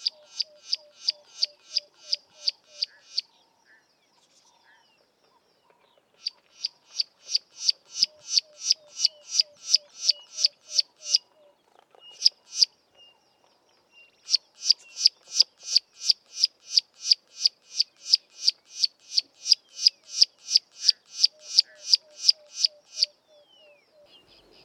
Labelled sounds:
Karoo Prinia (Prinia maculosa)
- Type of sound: song